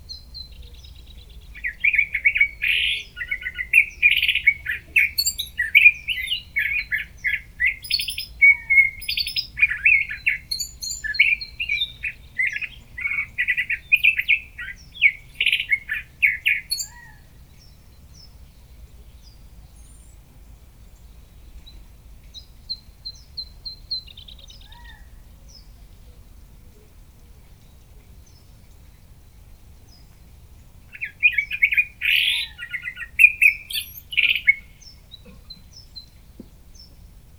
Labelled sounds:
Curve-billed Thrasher (Toxostoma curvirostre)
- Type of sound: song